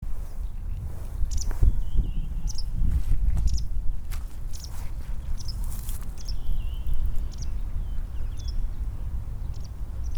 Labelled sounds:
White Wagtail (Motacilla alba)
- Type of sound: call
- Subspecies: alba
- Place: Noyabrsk, Gorod Noyabr'sk, Yamalo-Nenetskiy, Russian Federation
- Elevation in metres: 100
- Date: 2018-06-03 11:30